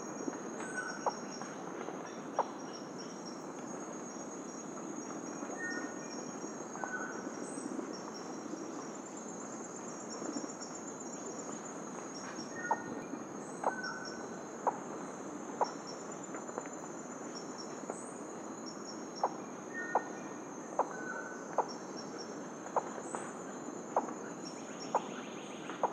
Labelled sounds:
Chestnut-breasted Malkoha (Phaenicophaeus curvirostris)